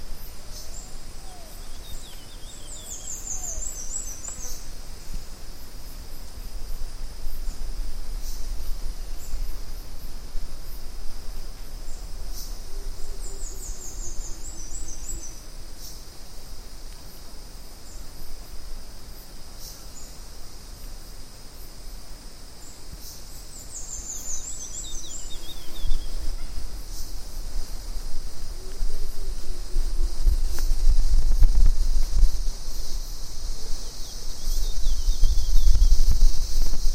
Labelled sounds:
Morotai White-eye (Zosterops dehaani)
- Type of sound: song
- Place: East Morotai, Morotai Island, North Maluku, Indonesia
- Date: 2014-07-03 13:13